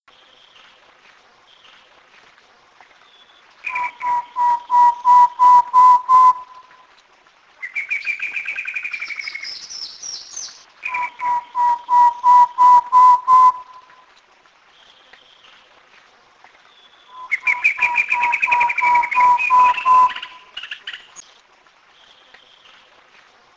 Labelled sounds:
Rufous-and-white Wren (Thryophilus rufalbus)
- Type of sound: song
- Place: Altamira, EDO Barinas, Venezuela
- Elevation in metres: 90
- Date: 2000-05-11 00:00